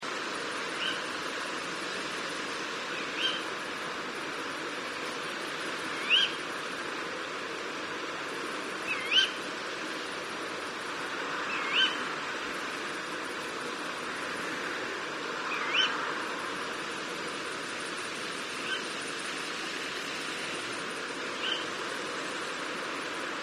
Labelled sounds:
Tawny Owl (Strix aluco)
- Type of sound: call
- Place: Bagergue, Val d'Aran, Catalunya, Spain
- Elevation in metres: 1400
- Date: 2021-08-28 22:15